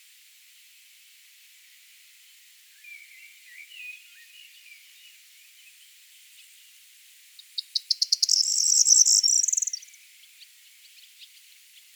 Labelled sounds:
Corn Bunting (Emberiza calandra)
- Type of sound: song